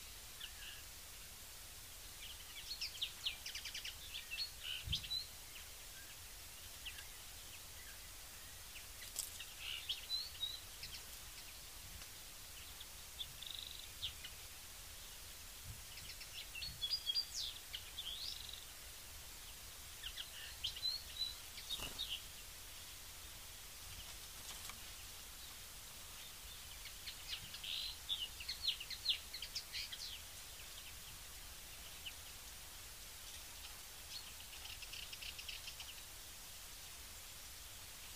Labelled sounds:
Common Linnet (Linaria cannabina)